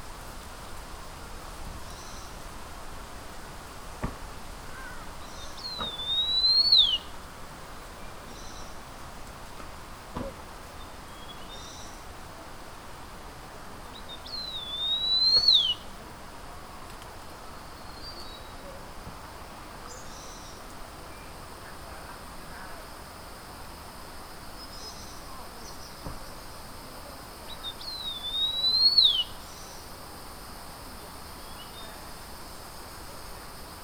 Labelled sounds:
Sunda Bush Warbler (Horornis vulcanius)
- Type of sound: song